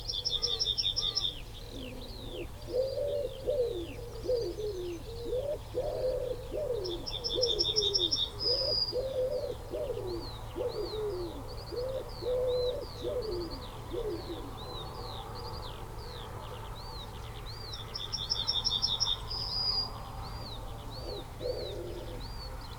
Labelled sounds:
Common Wood Pigeon (Columba palumbus)
- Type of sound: call, song
- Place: Ryedale District (near Helperthorpe), North Yorkshire, England, United Kingdom
- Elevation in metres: 80
- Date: 2018-07-18 05:35
- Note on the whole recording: Wood pigeon song ... call ... not filtered ... open lavaliers clipped to twigs ... background noise